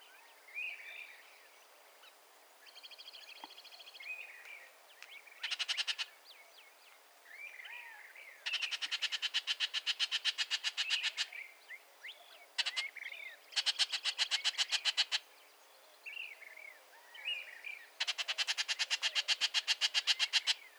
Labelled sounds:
Bullock's Oriole (Icterus bullockii)